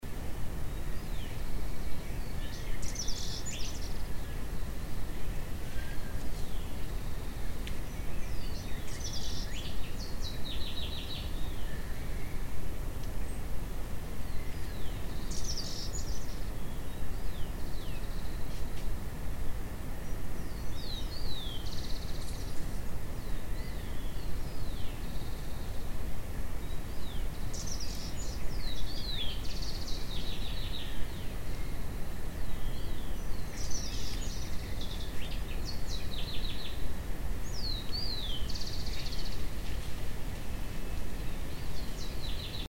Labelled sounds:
Black Flowerpiercer (Diglossa humeralis)
- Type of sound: song
- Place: Humedal de Cordoba, Bogota, Cundinamarca, Colombia
- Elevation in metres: 2600
- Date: 2007-08-10 10:15